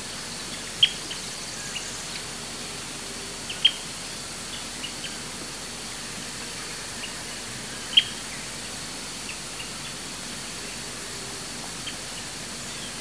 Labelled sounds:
Small-billed Elaenia (Elaenia parvirostris)
- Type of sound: call